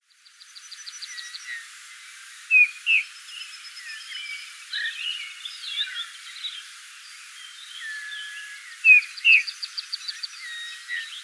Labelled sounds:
Eurasian Bullfinch (Pyrrhula pyrrhula)
- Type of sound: song
- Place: Kanalkippe Grünental-Süd, Bornholt, Schleswig-Holstein, Germany
- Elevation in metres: 20
- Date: 2011-07-07